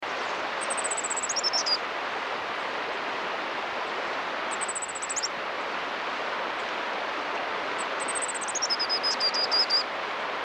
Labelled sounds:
Ochraceous-breasted Flycatcher (Nephelomyias ochraceiventris)
- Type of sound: song
- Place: Abra Malaga towards San Luiz, Peru
- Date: 2004-06-29